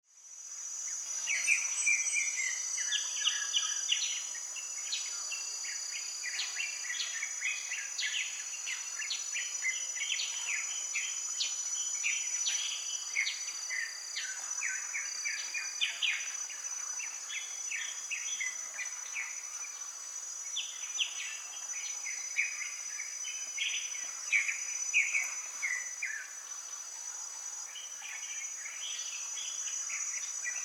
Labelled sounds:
Yellow-streaked Greenbul (Phyllastrephus flavostriatus)
- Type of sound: call
- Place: Mubwindi trail, Ruhija, Bwindi Impenetrable Forest, Uganda
- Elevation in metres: 2200
- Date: 2015-02-27 11:11